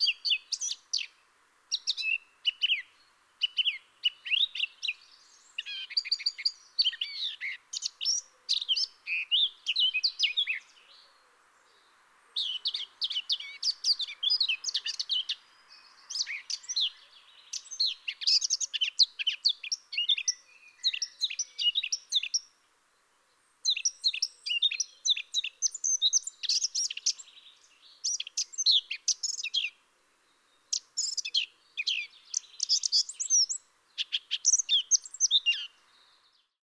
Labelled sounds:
Eurasian Blackcap (Sylvia atricapilla)
- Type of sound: song